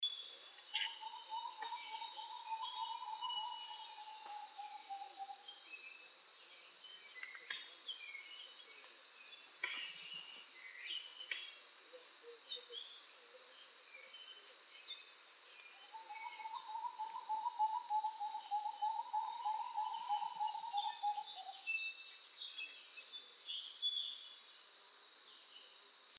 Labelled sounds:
Blue-throated Motmot (Aspatha gularis)
- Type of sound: call
- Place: Canada Honda, near El Triunfo, Chiapas, Mexico
- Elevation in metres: 1400
- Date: 2015-03-26 16:43
- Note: two long calls